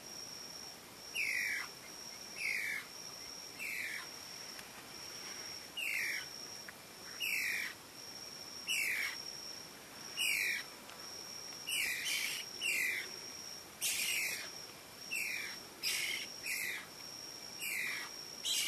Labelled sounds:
Northern Chestnut-tailed Antbird (Sciaphylax castanea)
- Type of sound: call